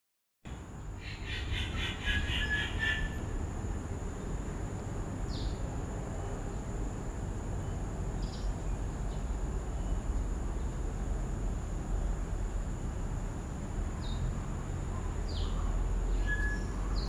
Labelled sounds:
Bornean Black Magpie (Platysmurus aterrimus)
- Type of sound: call
- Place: Stapok area of Batu Kawa, Bahagian Kuching, Sarawak, Malaysia
- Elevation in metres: 20
- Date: 2019-05-24 07:20
- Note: Raw recording of the bird while at the time was observing a greater coucal foraging as well. Earlier there was another distant Bornean black magpie. Likely the subject was part of a flock. The bird was seen skulking in a tall tree and did not show much of itself. The coucal was still there but eventually it moved back into the undergrowth. The black magpie is the same one as the one in XC483640